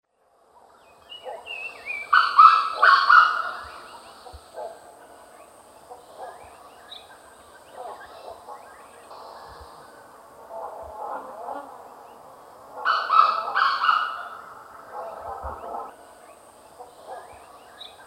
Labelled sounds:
Grey Junglefowl (Gallus sonneratii)
- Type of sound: song
- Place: Periyar National Park, Kerala, India
- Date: 1997-01-02